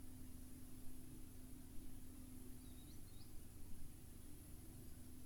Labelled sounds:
Green Sandpiper (Tringa ochropus)
- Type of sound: call, flight call, nocturnal flight call
- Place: Flamborough, East Riding of Yorkshire, England, United Kingdom
- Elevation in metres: 50
- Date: 2021-04-15 04:18